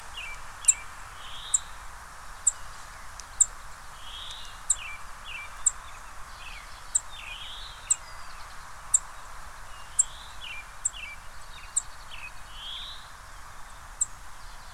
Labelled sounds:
Striped Sparrow (Oriturus superciliosus)
- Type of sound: call
- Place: La Cima, Distrito F, Mexico
- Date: 2003-04-18 07:00
- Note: ID certainty 100%. (Archiv. tape 169 side A track 14 seq. A)